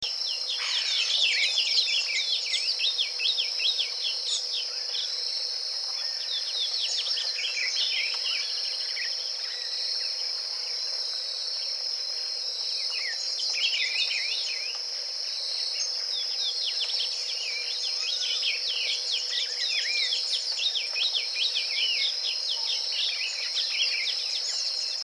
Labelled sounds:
Wing-barred Seedeater (Sporophila americana)
- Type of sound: song
- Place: Parauapebas, Para, Brazil
- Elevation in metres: 240
- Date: 2012-04-05 09:30